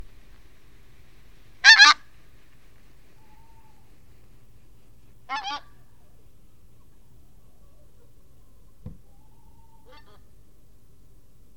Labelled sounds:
Pink-footed Goose (Anser brachyrhynchus)
- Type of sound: flight call, nocturnal flight call
- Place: Great Britain (near Hunmanby), North Yorkshire, England, United Kingdom
- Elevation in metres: 60
- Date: 2020-11-09 20:47
- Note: Also Tawny Owl and domestic chicken